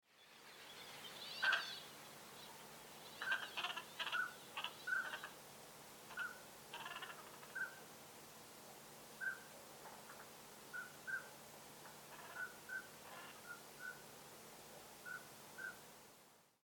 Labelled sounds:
Northern Pintail (Anas acuta)
- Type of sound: nocturnal flight call
- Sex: female, male
- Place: Arrondissement de Chinon (near Savigné-sur-Lathan), Indre-et-Loire, Centre-Val de Loire, France
- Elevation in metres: 90
- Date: 2023-03-06 21:42